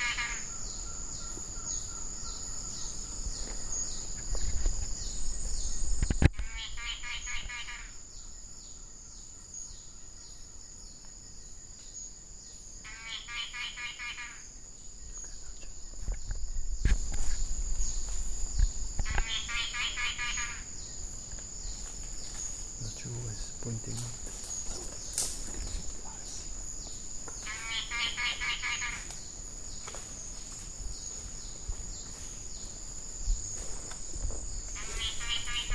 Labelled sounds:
Saffron-crested Tyrant-Manakin (Neopelma chrysocephalum)
- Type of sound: song